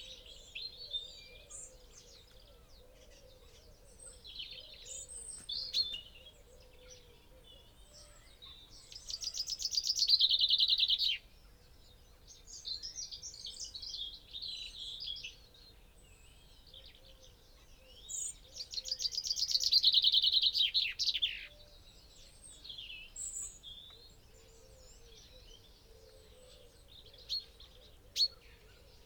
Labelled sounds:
Common Chaffinch (Fringilla coelebs)